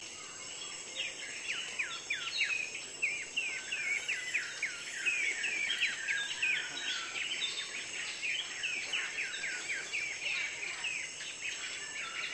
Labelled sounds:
Tessmann's Flycatcher (Muscicapa tessmanni)
- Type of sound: song
- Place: Parc National de la Forêt de Taï, Ivory Coast
- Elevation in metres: 130
- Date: 2018-04-17 07:30
- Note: Not 100% sure about the ID, but song seems to fit, as well as habitat (secondary forest, not far from the edge of the forest)